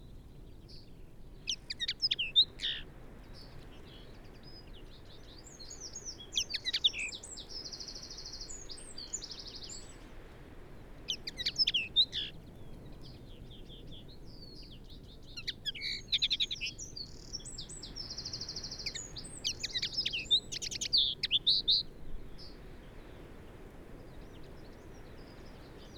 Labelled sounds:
Common Linnet (Linaria cannabina)
- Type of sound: song
- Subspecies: cannabina
- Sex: male
- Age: adult
- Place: Ryedale District (near Helperthorpe), North Yorkshire, England, United Kingdom
- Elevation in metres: 80
- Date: 2021-04-21 07:37